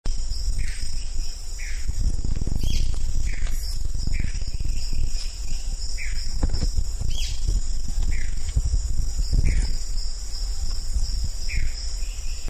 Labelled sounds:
Saturnine Antshrike (Thamnomanes saturninus)
- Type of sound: call
- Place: Tahuayo Lodge, Loreto, Peru
- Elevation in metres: 200
- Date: 2006-12-13 8:20